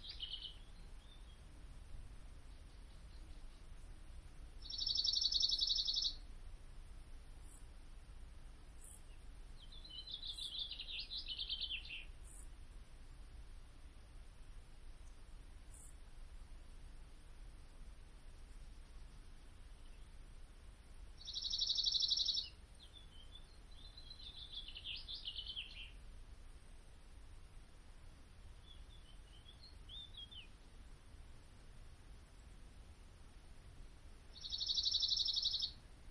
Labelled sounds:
Cirl Bunting (Emberiza cirlus)
- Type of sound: song